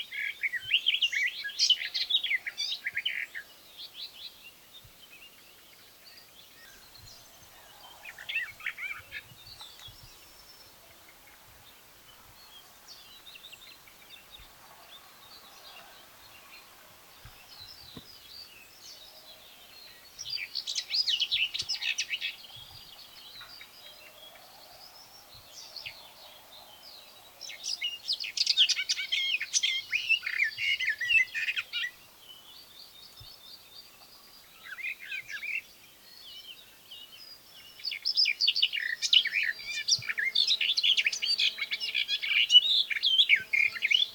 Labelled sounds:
Garden Warbler (Sylvia borin)
- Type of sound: song